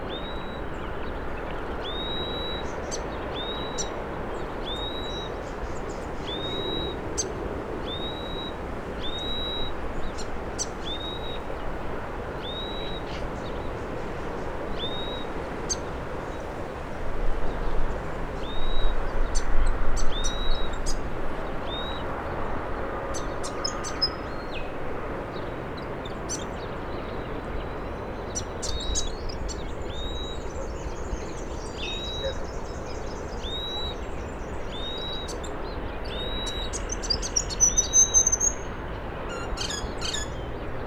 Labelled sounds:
Beautiful Firetail (Stagonopleura bella)
- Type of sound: call
- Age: adult
- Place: Bicheno, Glamorgan-Spring Bay Council, Tasmania, Australia
- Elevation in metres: 60
- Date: 2023-08-25 07:00
- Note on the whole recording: Typical call, ocean in background